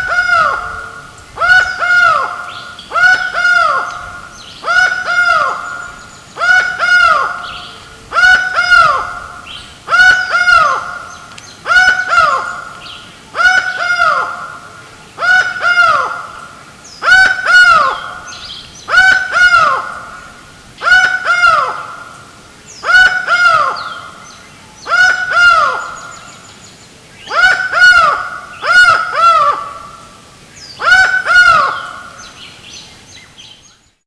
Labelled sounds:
Laughing Falcon (Herpetotheres cachinnans)
- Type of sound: song